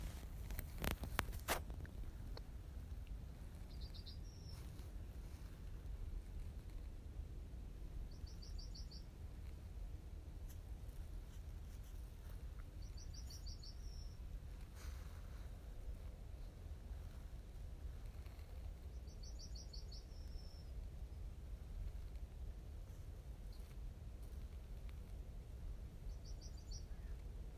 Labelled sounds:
Yellowhammer (Emberiza citrinella)
- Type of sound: call, song
- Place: Troubelice, Olomouc, Olomoucký kraj, Czech Republic
- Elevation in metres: 320
- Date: 2019-02-16 10:30